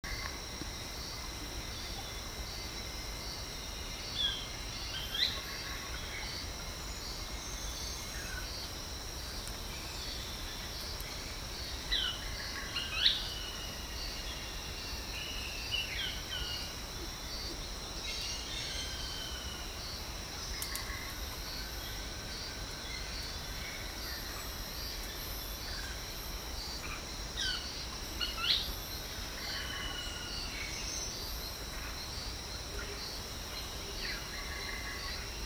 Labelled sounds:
Plain-crowned Spinetail (Synallaxis gujanensis)
- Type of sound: song
- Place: Centro de Investigación y Conservación de Río Los Amigos (CICRA), Peru
- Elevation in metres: 260
- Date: 2018-08-07 07:00